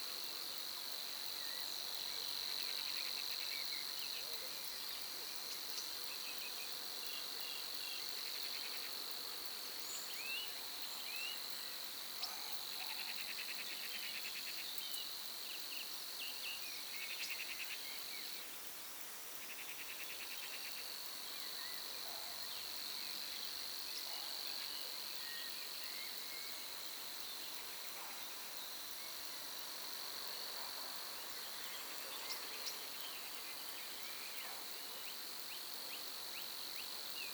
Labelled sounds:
Savi's Warbler (Locustella luscinioides)